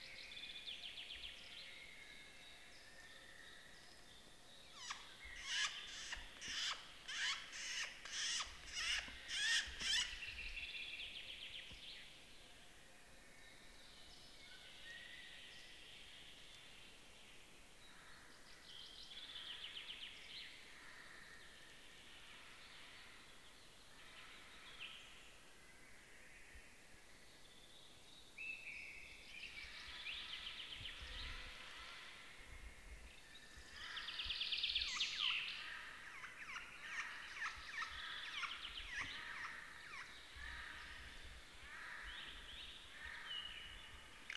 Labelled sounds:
Spotted Nutcracker (Nucifraga caryocatactes)